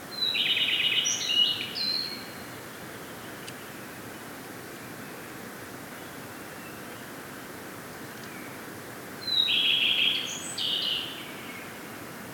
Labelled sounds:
Common Redstart (Phoenicurus phoenicurus)
- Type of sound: song